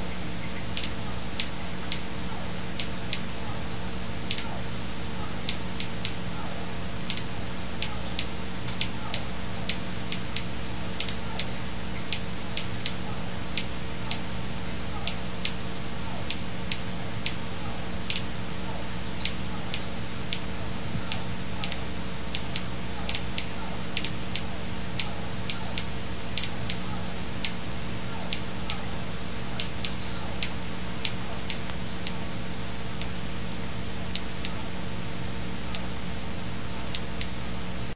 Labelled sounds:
Fork-tailed Woodnymph (Thalurania furcata)
- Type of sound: call